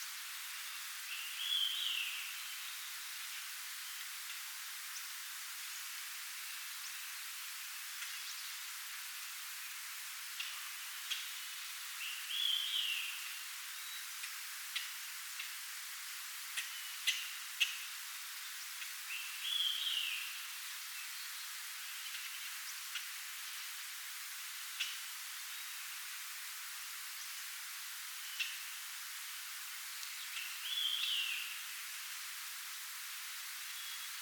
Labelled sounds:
Olive-sided Flycatcher (Contopus cooperi)
- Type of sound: song
- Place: Laramie River Road, Larimer County, Colorado, United States
- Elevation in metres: 2600
- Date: 2017-05-28 07:00